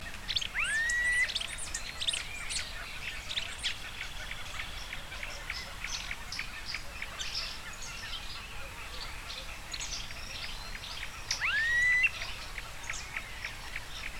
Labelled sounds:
Smooth-billed Ani (Crotophaga ani)
- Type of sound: call
- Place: Petrolina area, Pernambuco, Brazil
- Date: 2004-01-27 06:00
- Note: ID certainty 100%. (Archiv. tape 302 side B track 3 seq. C)